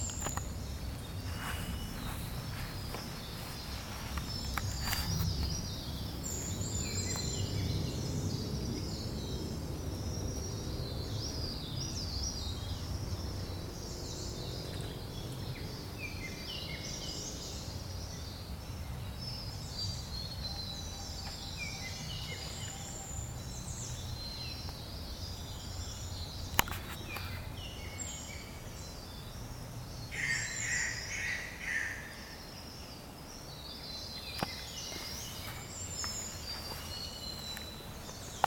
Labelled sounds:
Bornean Treepie (Dendrocitta cinerascens)
- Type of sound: call
- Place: Mt Kinabalu National Park, Malaysia
- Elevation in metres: 1700
- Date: 2017-04-12 11:30